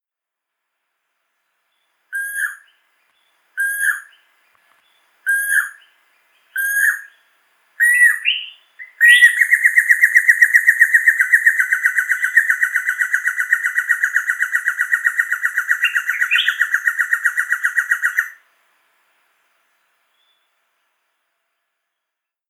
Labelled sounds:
Levaillant's Cuckoo (Clamator levaillantii)
- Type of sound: song
- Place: Serrekunda, Kanifing Municipal Council, West Coast Region, Gambia
- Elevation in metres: 10
- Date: 2018-10-17 08:20